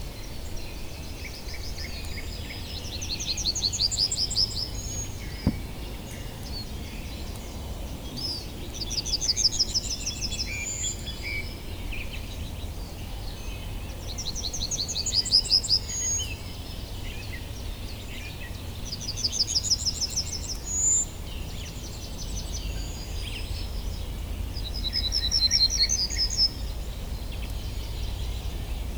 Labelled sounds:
Yellowhammer (Emberiza citrinella)